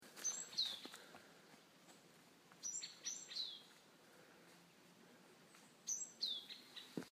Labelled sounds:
Great Tit (Parus major)
- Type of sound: call
- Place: Iffendic, Ille-et-Vilaine, Bretagne, France
- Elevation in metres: 110
- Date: 2015-09-27 11:30
- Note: I was running, deep in the woods, i was empressed so i didn't look for the type of trees around. I think it's a tit but i don't know which specie. thanks for your help